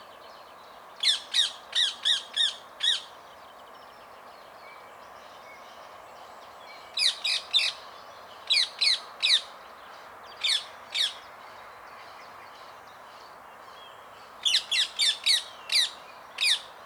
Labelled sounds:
Rose-ringed Parakeet (Psittacula krameri)